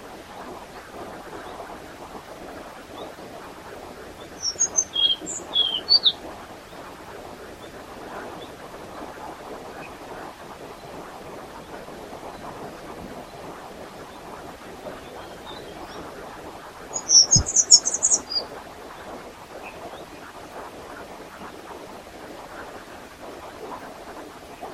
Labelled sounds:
Semicollared Flycatcher (Ficedula semitorquata)